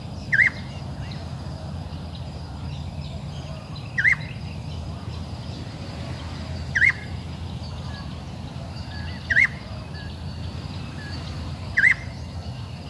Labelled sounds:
Little Friarbird (Philemon citreogularis)
- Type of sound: call
- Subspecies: sordidus
- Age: adult
- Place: Charles Darwin University, Darwin Municipality, Northern Territory, Australia
- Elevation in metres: 10
- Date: 2021-04-27 06:50